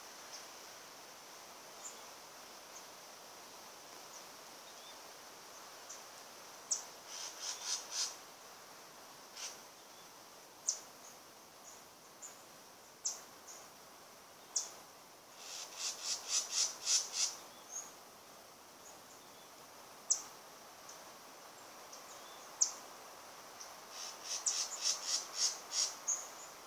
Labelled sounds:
Red-throated Ant Tanager (Habia fuscicauda)
- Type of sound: call